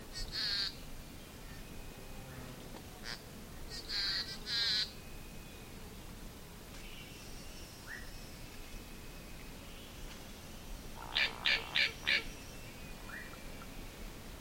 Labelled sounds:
Inca Jay (Cyanocorax yncas)
- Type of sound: call
- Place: Ocaña, Agua de la Virgen, Cerro de la virgen, Norte de Santander, Colombia
- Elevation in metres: 1600
- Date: 2005-07-28 8:06
- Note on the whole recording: Bandada de unos 5 a 6 que aparentemente estaban viendome y pseudoescondiendose